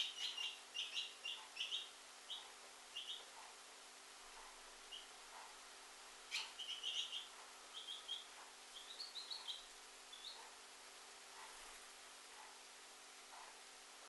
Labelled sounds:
Barn Swallow (Hirundo rustica)